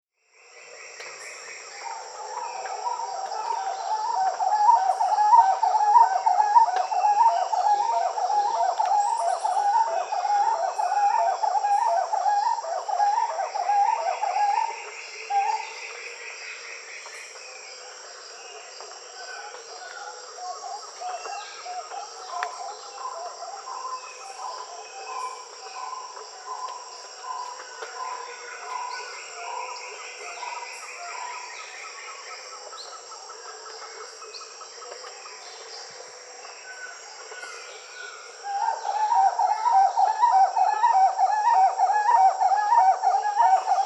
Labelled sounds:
Marbled Wood Quail (Odontophorus gujanensis)
- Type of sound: duet
- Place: Esquinas lodge, Piedras Blancas NP, Puntarenas, Costa Rica
- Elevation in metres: 100
- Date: 2010-03-20 06:25
- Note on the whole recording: (Background: Black-throated Trogon, Cocoa Woodcreeper)